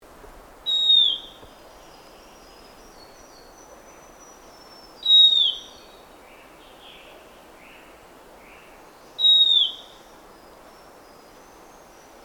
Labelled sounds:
Long-billed Wren-Babbler (Napothera malacoptila)
- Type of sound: song
- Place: Bompu, Arunachal Pradesh, India
- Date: 2009-02-16
- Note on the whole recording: Singing close by at forest edge along road below Bompu Camp, Eagle Nest. Seen several times